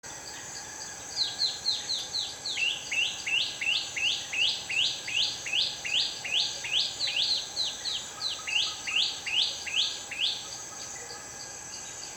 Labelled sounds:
Common Tailorbird (Orthotomus sutorius)
- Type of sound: song
- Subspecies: maculicollis
- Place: Loikaw, Kayah, Myanmar
- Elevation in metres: 900
- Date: 2015-10-10 17:30